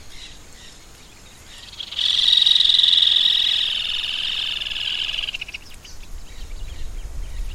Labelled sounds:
Rufous-sided Crake (Laterallus melanophaius)
- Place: Miranda, Mato Grosso do Sul, Brazil
- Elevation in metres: 110
- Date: 2015-06-16 08:55